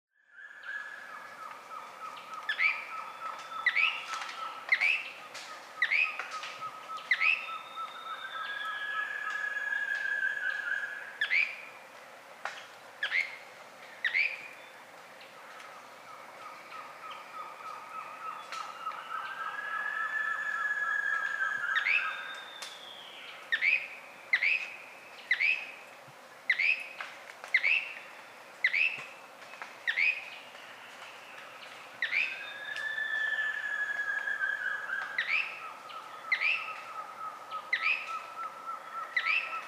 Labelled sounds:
Snow-capped Manakin (Lepidothrix nattereri)
- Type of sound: song
- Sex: male
- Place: Estrada da Mineradora Sinop, Mato Grosso, Brazil
- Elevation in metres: 320
- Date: 2016-07-31 07:00